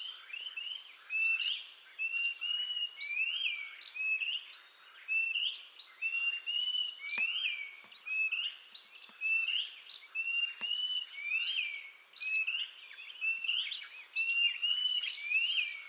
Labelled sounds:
Greater Pewee (Contopus pertinax)
- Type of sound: dawn song